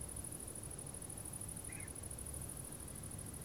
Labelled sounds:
Little Bittern (Ixobrychus minutus)
- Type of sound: nocturnal flight call
- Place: Arrondissement de la Rochelle (near Saint-Xandre), Charente-Maritime, Nouvelle-Aquitaine, France
- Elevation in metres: 20
- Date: 2023-09-04 21:36